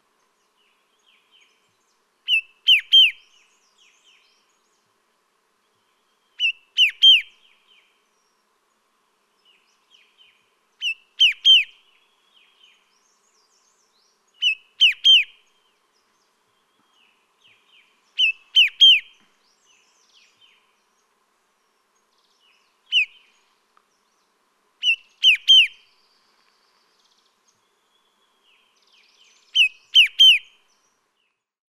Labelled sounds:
Himalayan Shrike-babbler (Pteruthius ripleyi)
- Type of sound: song